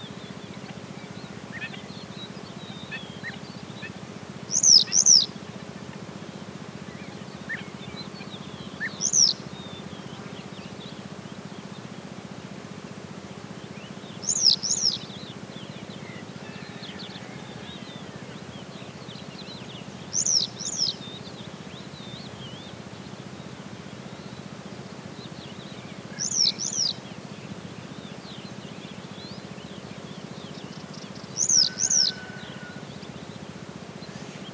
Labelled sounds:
Western Yellow Wagtail (Motacilla flava)